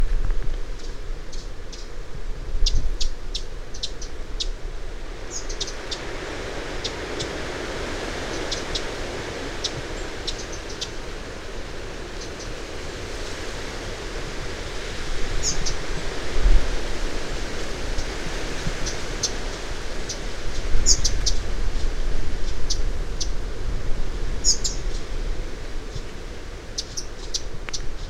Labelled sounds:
Spotted Flycatcher (Muscicapa striata)
- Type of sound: call
- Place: Ireland (near Ballyvoge), Cork, County Cork, Ireland
- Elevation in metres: 50
- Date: 2021-09-10 08:00